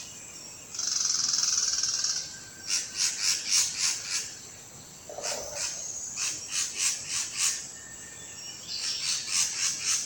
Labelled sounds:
Red-throated Ant Tanager (Habia fuscicauda)
- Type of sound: call
- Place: Pipeline Road, Soberania National Park, Panama
- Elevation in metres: 70
- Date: 2020-07-23 07:17